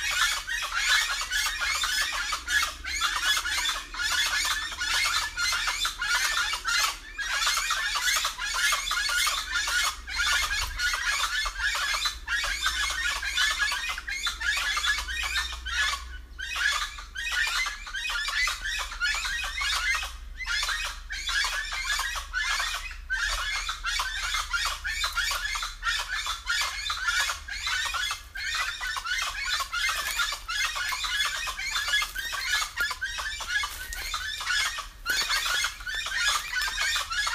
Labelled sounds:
Grey-headed Chachalaca (Ortalis cinereiceps)
- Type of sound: alarm call